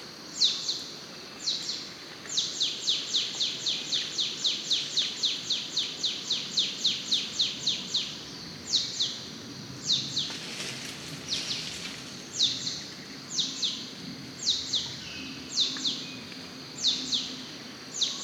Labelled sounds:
Mountain Bulbul (Ixos mcclellandii)
- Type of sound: call